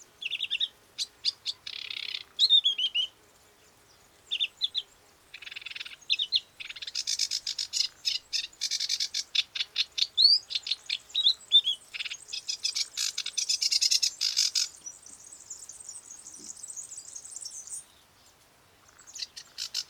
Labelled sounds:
Sedge Warbler (Acrocephalus schoenobaenus)
- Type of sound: song